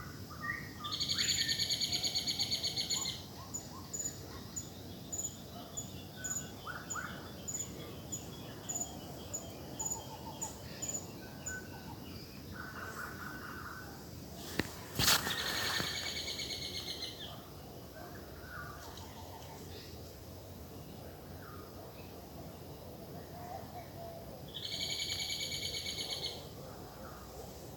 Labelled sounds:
Forest Kingfisher (Todiramphus macleayii)
- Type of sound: call
- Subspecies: macleayii
- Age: adult
- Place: Moth Block (Casuarina Coastal Reserve Land Care Group) (near Tiwi), Darwin Municipality, Northern Territory, Australia
- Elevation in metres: 10
- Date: 2021-11-20 07:24